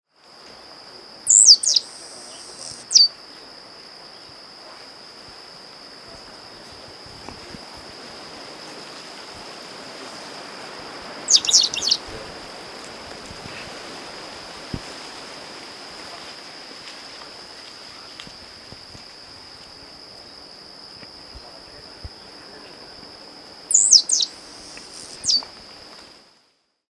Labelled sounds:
Green Warbler-Finch (Certhidea olivacea)
- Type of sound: song
- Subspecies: olivacea
- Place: Los Gemelos, Santa Cruz, Galapagos, Ecuador
- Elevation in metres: 570
- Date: 2008-07-26 08:35